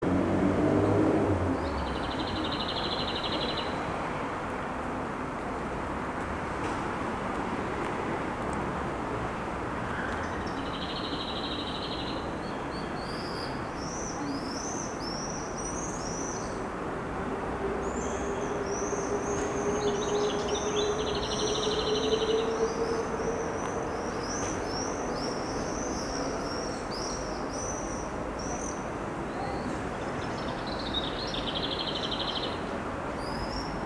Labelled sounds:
Lesser Whitethroat (Curruca curruca)
- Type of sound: song
- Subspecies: curruca
- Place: Cheboksary, gorod Cheboksary, Chuvashia, Russian Federation
- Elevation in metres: 150
- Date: 2014-06-10 09:30